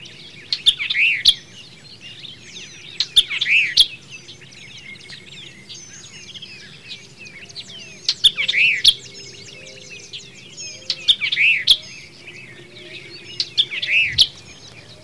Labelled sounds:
White-eyed Vireo (Vireo griseus)
- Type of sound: song
- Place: Laguna Atascosa, TX, United States
- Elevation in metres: 0
- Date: 2000-06-11 08:00
- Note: ID certainty 100%. (Archiv. tape 105 side B track 30 seq. A)